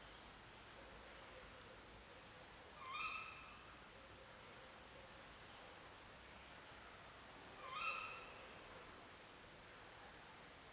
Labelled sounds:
Tawny Owl (Strix aluco)